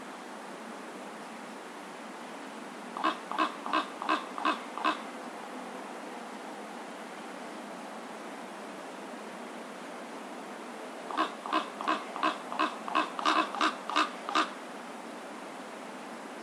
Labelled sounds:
Northern Raven (Corvus corax)
- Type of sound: alarm call, call
- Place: La Jacetania (near Villanúa), Huesca, Aragon, Spain
- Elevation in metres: 900
- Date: 2014-02-25 10:00